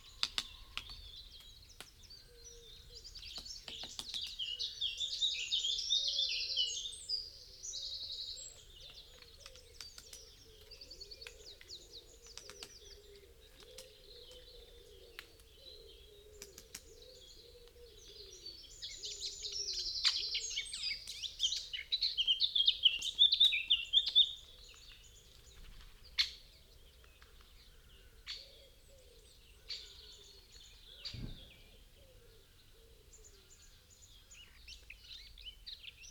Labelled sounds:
Great Spotted Woodpecker (Dendrocopos major)